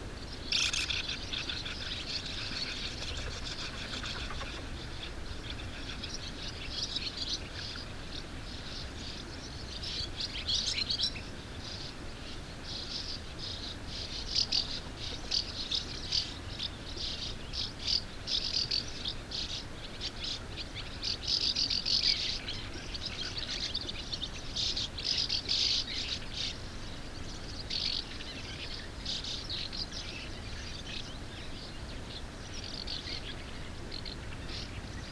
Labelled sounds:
Sand Martin (Riparia riparia)